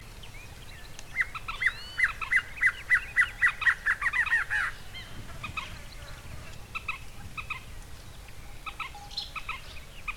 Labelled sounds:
Silvery-cheeked Antshrike (Sakesphorus cristatus)
- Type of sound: song
- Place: Petrolina area, Pernambuco, Brazil
- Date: 2004-01-27 11:00
- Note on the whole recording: ID certainty 100%. (Archiv. tape 303 side A track 1 seq. A)